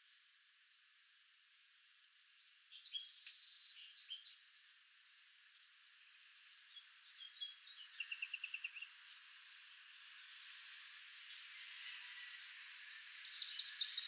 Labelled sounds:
Willow Flycatcher (Empidonax traillii)
- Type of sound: song